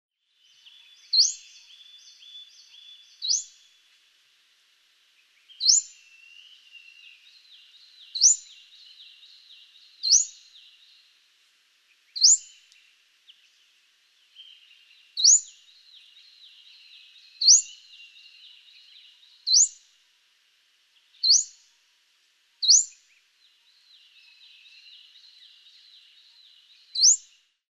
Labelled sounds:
Grey-cheeked Warbler (Phylloscopus poliogenys)